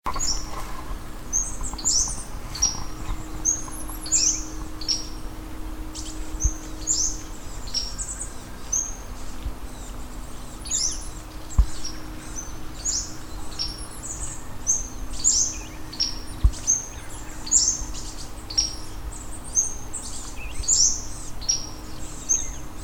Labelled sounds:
Pacific-slope Flycatcher (Empidonax difficilis)
- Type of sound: call, song
- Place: Rocky Point Bird Observatory, Metchosin, Vancouver Island, BC, Canada
- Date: 2012-07-24 08:00